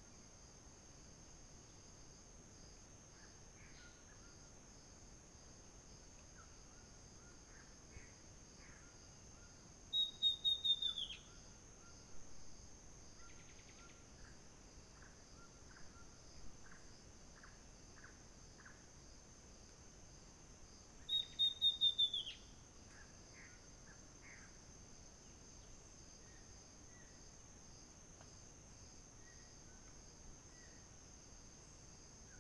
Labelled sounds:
Southern Chestnut-tailed Antbird (Sciaphylax hemimelaena)
- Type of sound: ? song